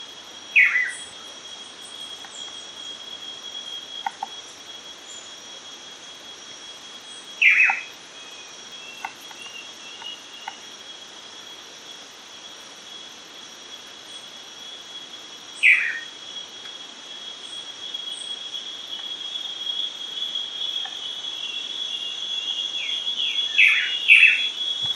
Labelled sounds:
Blue Manakin (Chiroxiphia caudata)
- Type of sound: song
- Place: Antonina, Parana Pousada Vila Flor Sede Orninthos, Brazil
- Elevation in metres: 70
- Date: 2019-04-15 9:49